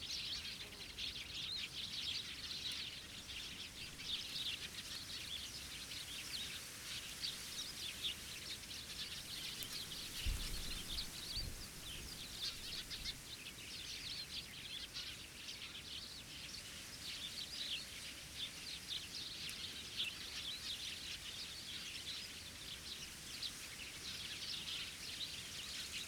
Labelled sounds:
Eurasian Tree Sparrow (Passer montanus)
- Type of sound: call